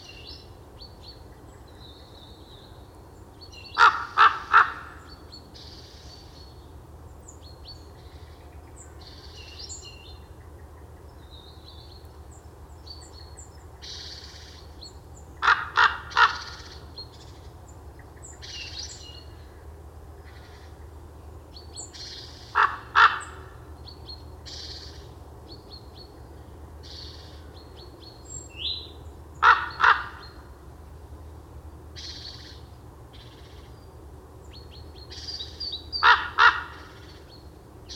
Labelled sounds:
Northern Raven (Corvus corax)
- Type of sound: call